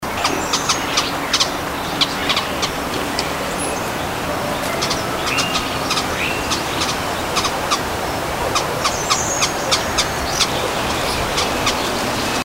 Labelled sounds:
Rufous-tailed Hummingbird (Amazilia tzacatl)
- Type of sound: call
- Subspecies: tzacatl
- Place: Hotel Bougainvillea, San Jose, Costa Rica
- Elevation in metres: 1200
- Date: 2012-06-28
- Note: While feeding